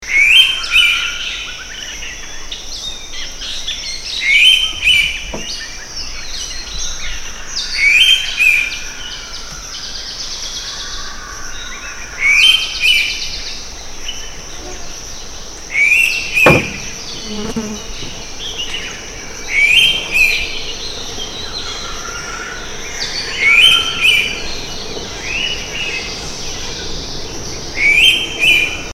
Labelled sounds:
Indian Pitta (Pitta brachyura)
- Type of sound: call
- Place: Dhikala Corbett National Park, India
- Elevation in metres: 410
- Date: 2016-06-11 10:00